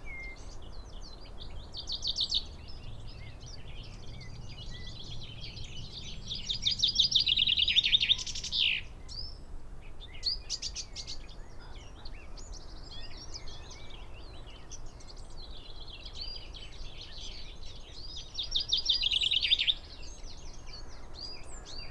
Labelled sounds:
Common Chaffinch (Fringilla coelebs)
- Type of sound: song